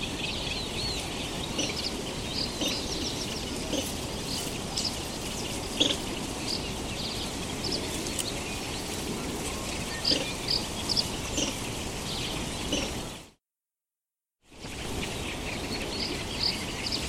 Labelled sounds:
Water Rail (Rallus aquaticus)